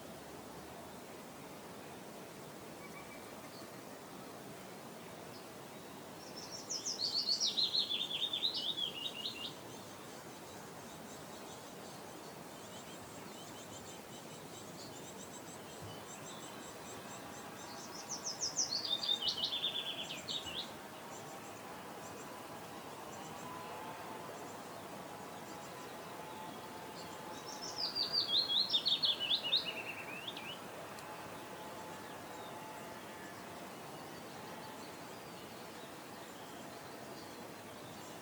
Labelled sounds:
Willow Warbler (Phylloscopus trochilus)
- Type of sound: song